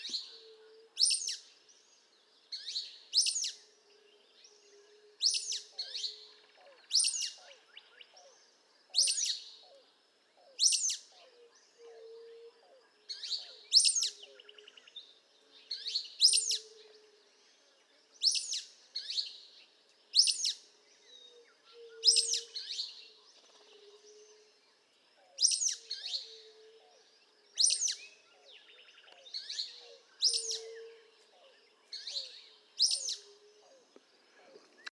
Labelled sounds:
Sulphur-bellied Flycatcher (Myiodynastes luteiventris)
- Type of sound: call